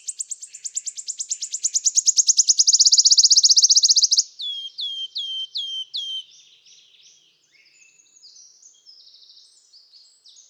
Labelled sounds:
Wood Warbler (Phylloscopus sibilatrix)
- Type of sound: song